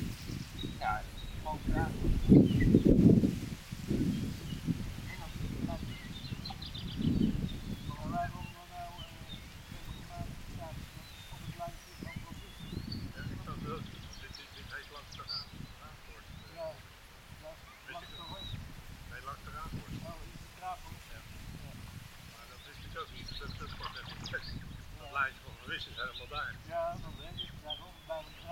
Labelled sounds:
Blyth's Reed Warbler (Acrocephalus dumetorum)